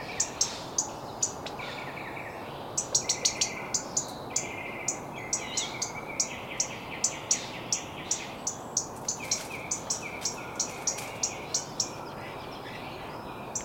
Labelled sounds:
California Quail (Callipepla californica)
- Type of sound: call
- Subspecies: californica
- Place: Wood Duck Lake, West Sacramento, Yolo County, California, United States
- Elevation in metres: 10
- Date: 2016-05-29 07:30